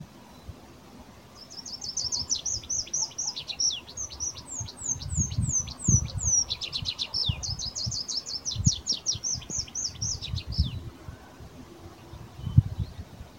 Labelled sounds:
Tree Pipit (Anthus trivialis)
- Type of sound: song
- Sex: male
- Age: adult
- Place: Kupina, Općina Oprisavci, Brodsko-posavska županija, Croatia
- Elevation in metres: 80
- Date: 2020-04-15 09:00